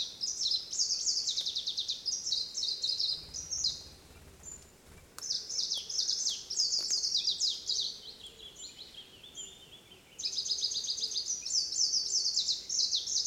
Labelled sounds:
Greenish Warbler (Phylloscopus trochiloides)
- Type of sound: song